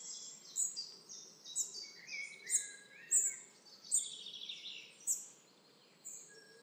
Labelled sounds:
Spotted Flycatcher (Muscicapa striata)
- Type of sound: song
- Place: Oder-Spree (near Storkow (Mark)), Brandenburg, Germany
- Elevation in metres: 60
- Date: 2021-06-20 05:11